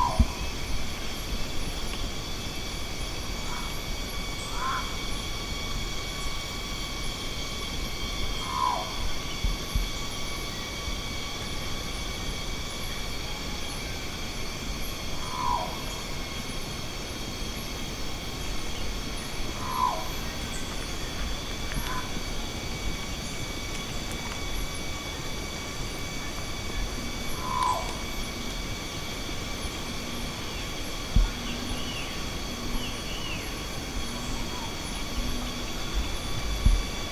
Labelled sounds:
Paradise Drongo (Dicrurus megarhynchus)
- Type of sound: call